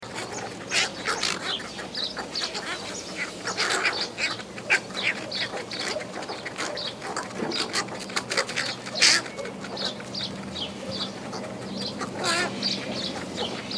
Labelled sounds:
Western Cattle Egret (Bubulcus ibis)
- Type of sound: call
- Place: Boumalne du Dades, Morocco
- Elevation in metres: 1570
- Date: 2009-02-10 18:00
- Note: group in roosting tree